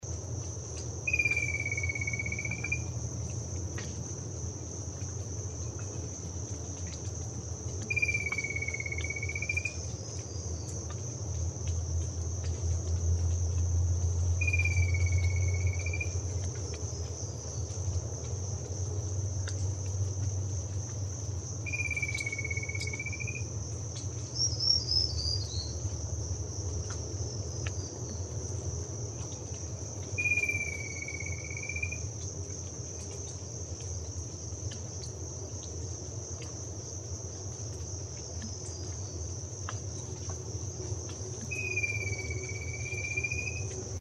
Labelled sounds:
Rufous-capped Antthrush (Formicarius colma)
- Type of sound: song
- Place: Sitio Itabatatinga, Guarujá, São Paulo State, Brazil
- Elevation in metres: 20
- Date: 2019-04-08 08:00